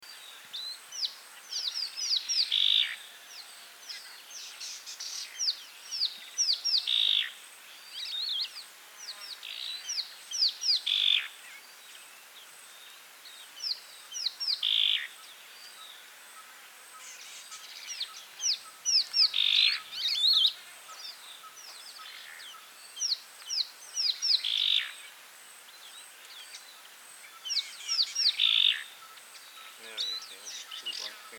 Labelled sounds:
Rattling Cisticola (Cisticola chiniana)
- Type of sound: song
- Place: Below South Pare Mts, Kilimanjaro Region, Tanzania
- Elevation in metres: 800
- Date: 2017-10-25 13:10